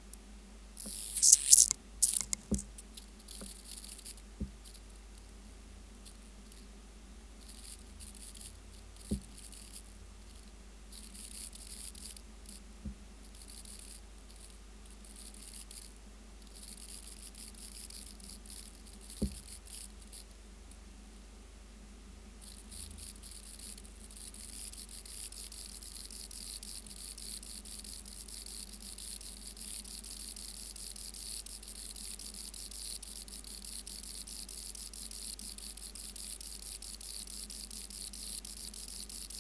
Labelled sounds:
Chorthippus karelini
- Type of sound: courtship song